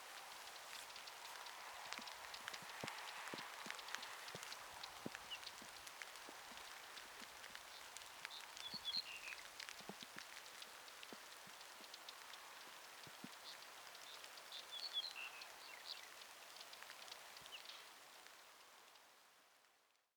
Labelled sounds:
Black-headed Bunting (Emberiza melanocephala)
- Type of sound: song